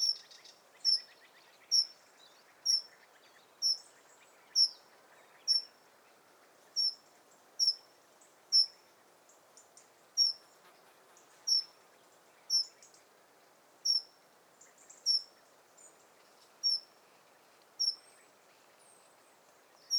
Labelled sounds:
Dunnock (Prunella modularis)
- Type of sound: call